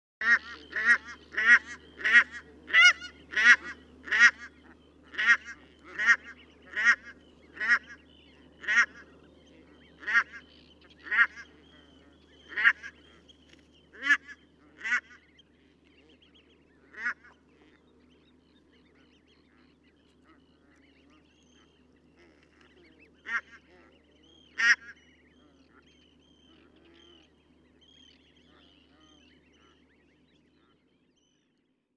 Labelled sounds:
Barnacle Goose (Branta leucopsis)
- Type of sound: call
- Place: Ny-Ålesund, Svalbard, Norway
- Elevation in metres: 10
- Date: 2007-07-13